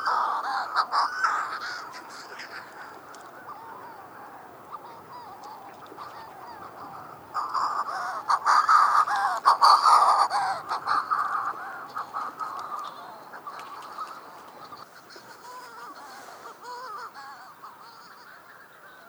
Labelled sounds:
Manx Shearwater (Puffinus puffinus)
- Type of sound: Night flight calling